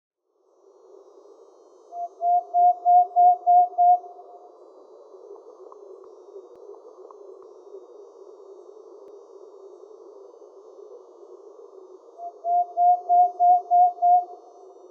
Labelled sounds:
Thrush-like Antpitta (Myrmothera campanisona)
- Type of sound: song
- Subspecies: campanisona
- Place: Mozeskreek area, W Suriname, Suriname
- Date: 2014-03-12 07:30